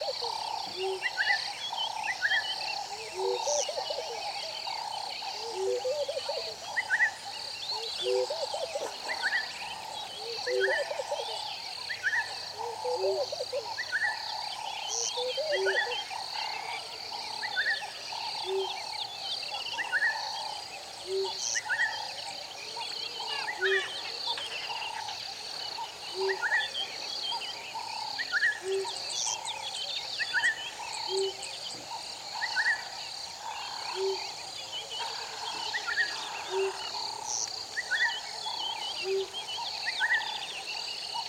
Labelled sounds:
Southern Boubou (Laniarius ferrugineus)
- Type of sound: duet
- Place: Zaagkuildrift road to Kgomo-Kgomo, Gauteng, South Africa
- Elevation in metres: 1000
- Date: 2021-02-25 07:30